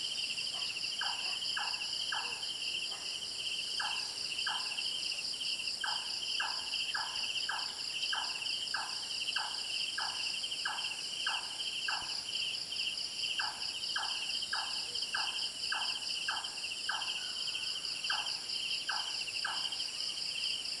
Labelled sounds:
Large-tailed Nightjar (Caprimulgus macrurus)
- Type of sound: song
- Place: Road to Barton, forest, Philippines
- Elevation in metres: 140
- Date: 2023-04-23 22:30